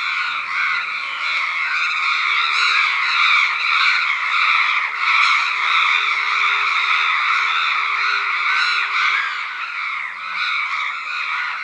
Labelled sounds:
House Crow (Corvus splendens)
- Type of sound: call